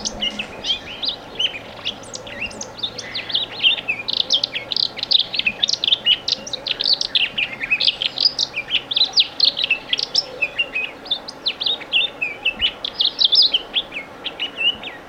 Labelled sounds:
Orange River White-eye (Zosterops pallidus)
- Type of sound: song